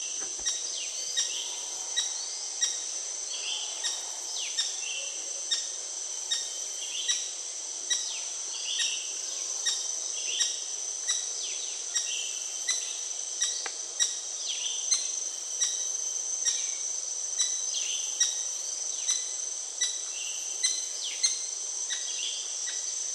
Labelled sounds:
Maroon Woodpecker (Blythipicus rubiginosus)
- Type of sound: call
- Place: Sungai Relau, Pahang, Malaysia
- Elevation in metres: 168
- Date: 2010-09-18 16:38